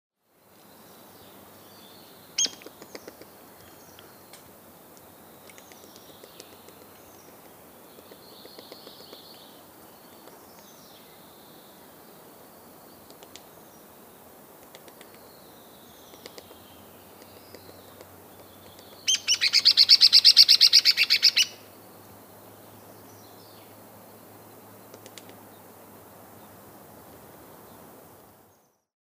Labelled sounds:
Arizona Woodpecker (Leuconotopicus arizonae)
- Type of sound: call
- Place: Sunny Flat CG, Cave Creek Canyon, Cochise Co., Arizona, United States
- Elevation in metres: 1600
- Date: 2015-05-01 10:29
- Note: on tree trunk